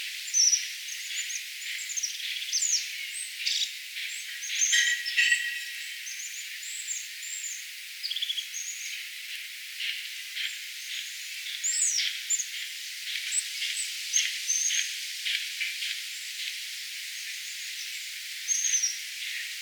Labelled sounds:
European Crested Tit (Lophophanes cristatus)